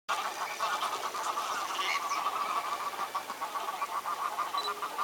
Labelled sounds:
Greylag Goose (Anser anser)
- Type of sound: alarm call
- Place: Keoladeo National Park (near Shreenagar Rural), Bharatpur, Rajasthan, India
- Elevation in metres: 180
- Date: 2014-01-09 13:00